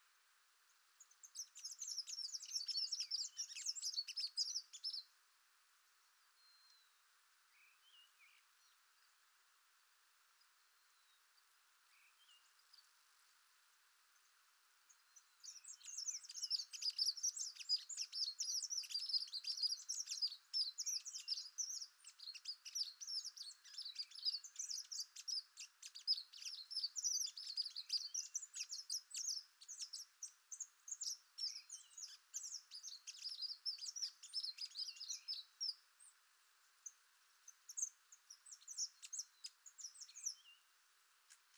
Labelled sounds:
Moustached Flowerpiercer (Diglossa mystacalis)
- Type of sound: song
- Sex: male
- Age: adult
- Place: Corani pipeline road, Chapare, Cochabamba Department, Bolivia
- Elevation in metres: 3300
- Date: 2023-12-16 9:31